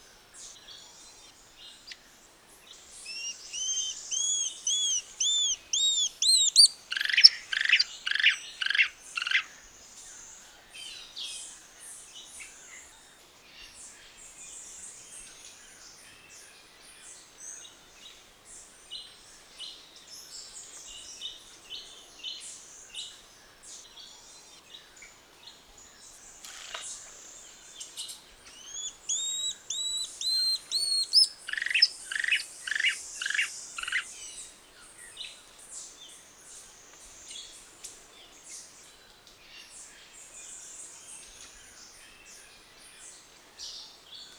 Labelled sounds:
Lanceolated Monklet (Micromonacha lanceolata)
- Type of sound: call